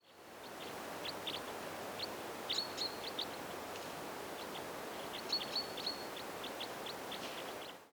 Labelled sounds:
Red Crossbill (Loxia curvirostra)
- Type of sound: flight call
- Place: Sääre, Torgu vald, Saaremaa, Estonia
- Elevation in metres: 10
- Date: 2023-10-23 09:30